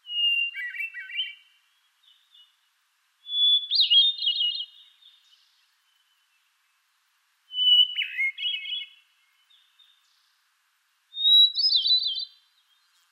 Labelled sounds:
Hermit Thrush (Catharus guttatus)